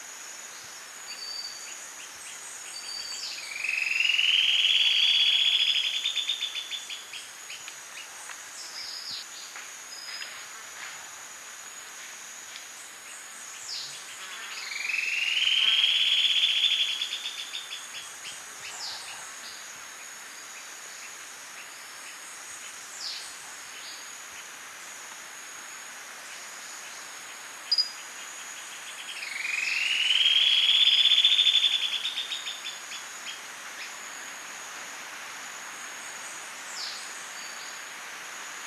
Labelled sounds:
Ceara Woodcreeper (Xiphorhynchus atlanticus)
- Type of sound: song